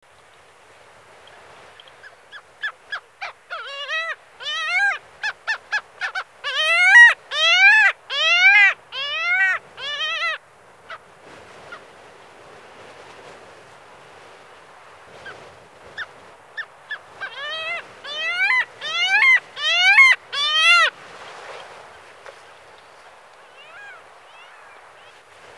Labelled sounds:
Parasitic Jaeger (Stercorarius parasiticus)
- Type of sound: alarm call, call
- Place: South, Iceland
- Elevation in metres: 20
- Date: 1996-06-17